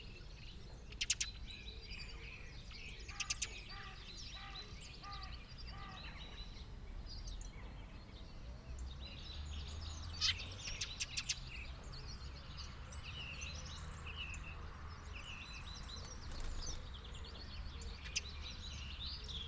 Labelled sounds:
Eurasian Tree Sparrow (Passer montanus)
- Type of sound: call